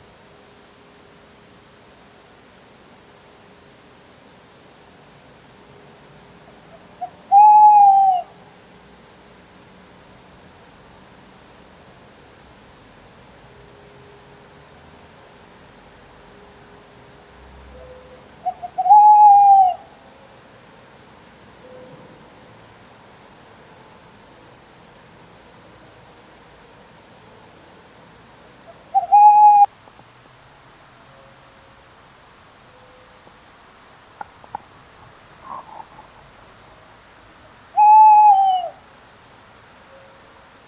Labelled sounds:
Tawny Owl (Strix aluco)
- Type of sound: call